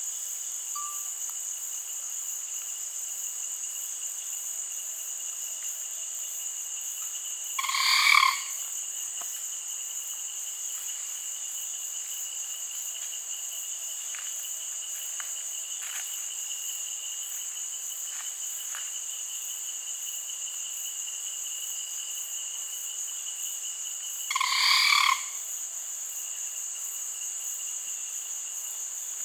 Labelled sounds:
Rufous-sided Broadbill (Smithornis rufolateralis)